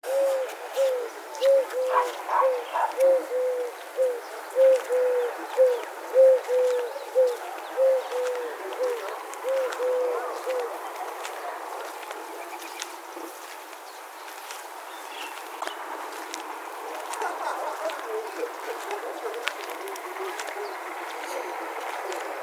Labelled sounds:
Eurasian Collared Dove (Streptopelia decaocto)
- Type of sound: song
- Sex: male
- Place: Karaulbazar District, Bukhara Province, Uzbekistan
- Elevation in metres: 220
- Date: 2014-05-07 18:00